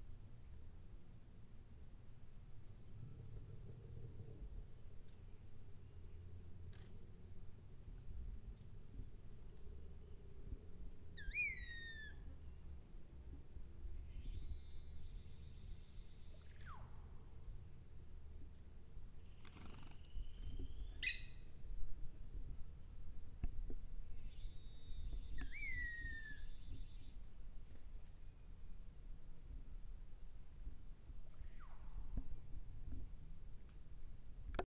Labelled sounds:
Cinnamon Attila (Attila cinnamomeus)
- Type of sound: call